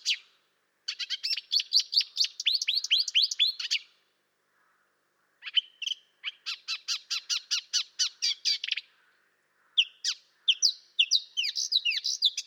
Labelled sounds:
Marsh Warbler (Acrocephalus palustris)
- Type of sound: song